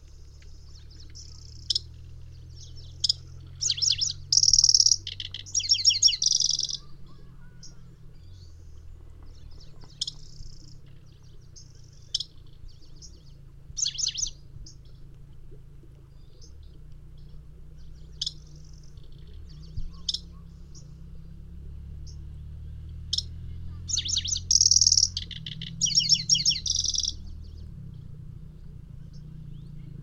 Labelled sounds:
Pallas's Grasshopper Warbler (Helopsaltes certhiola)